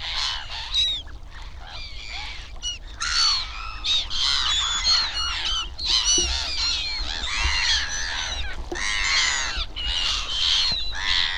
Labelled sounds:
Black-headed Gull (Chroicocephalus ridibundus)
- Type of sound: Different vocalizations